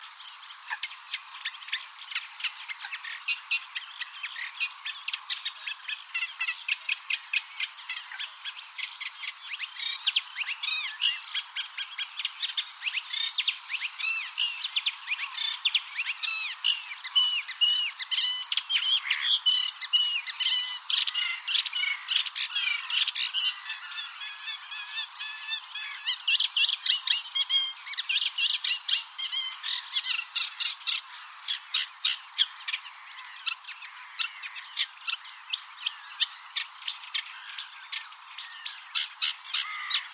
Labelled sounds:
Eurasian Reed Warbler (Acrocephalus scirpaceus)
- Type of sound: song
- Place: Cudrefin, Broye-Vully, Vaud, Switzerland
- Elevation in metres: 440
- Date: 2016-05-06 08:30